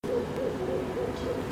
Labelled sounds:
Speckled Pigeon (Columba guinea)
- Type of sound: song
- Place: Pawaga Road, lodging, Iringa town, Tanzania
- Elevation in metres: 1636
- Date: 2018-10-29 06:22
- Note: Sound grab from small video. Volume up using Audacity